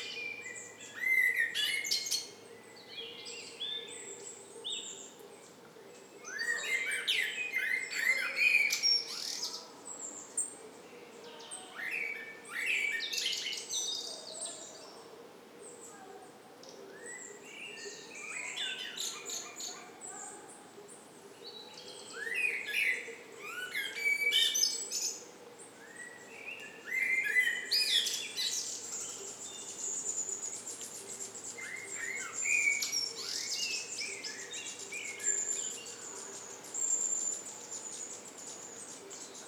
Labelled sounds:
Common Blackbird (Turdus merula)
- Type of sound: song